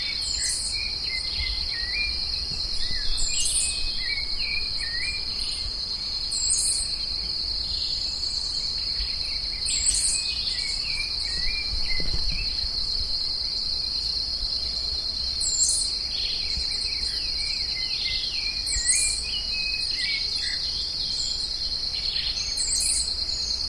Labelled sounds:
Uniform Finch (Haplospiza unicolor)
- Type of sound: song